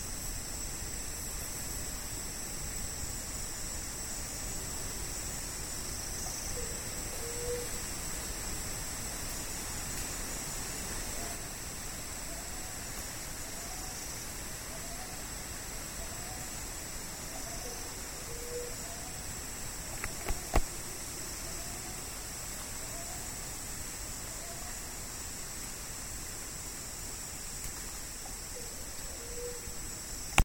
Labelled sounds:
Scarlet-breasted Fruit Dove (Ptilinopus bernsteinii)
- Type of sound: song